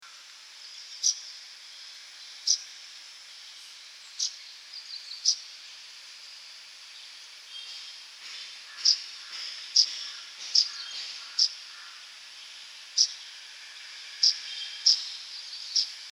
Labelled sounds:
Dusky Crag Martin (Ptyonoprogne concolor)
- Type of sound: call
- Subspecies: concolor
- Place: Pune, Pune, Maharashtra, India
- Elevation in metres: 550
- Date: 2013-08-05 10:52